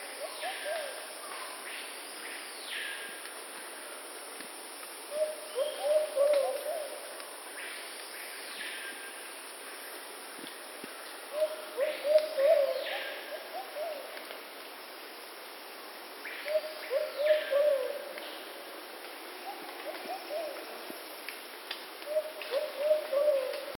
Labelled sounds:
Plumbeous Pigeon (Patagioenas plumbea)
- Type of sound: song